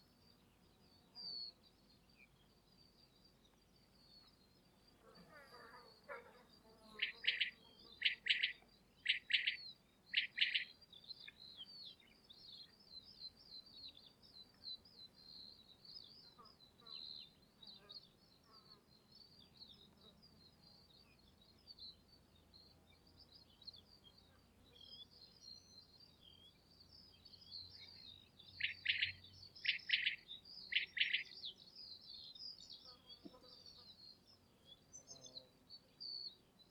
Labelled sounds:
Common Quail (Coturnix coturnix)
- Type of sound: song